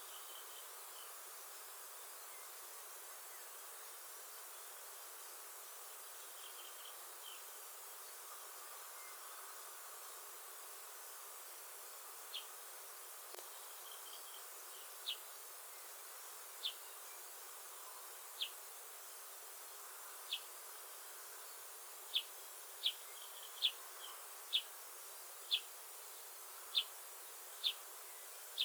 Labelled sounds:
Eurasian Tree Sparrow (Passer montanus)